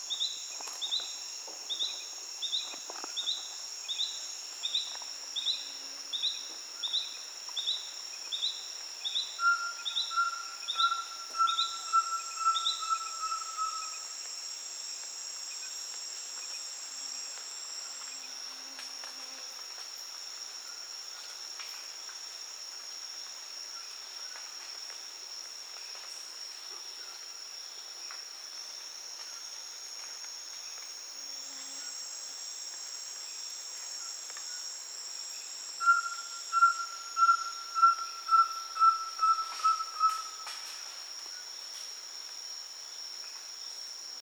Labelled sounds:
Rusty-belted Tapaculo (Liosceles thoracicus)
- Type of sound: song